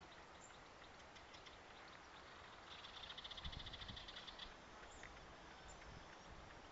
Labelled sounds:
Barred Warbler (Curruca nisoria)
- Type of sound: alarm call
- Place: Komsomolskoye, Komsomolskiy rayon, Chuvashia, Russian Federation
- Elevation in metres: 90
- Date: 2013-07-31 18:30